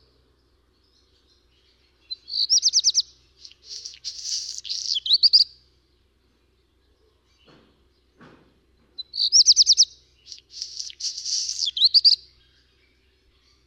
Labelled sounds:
Black Redstart (Phoenicurus ochruros)
- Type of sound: song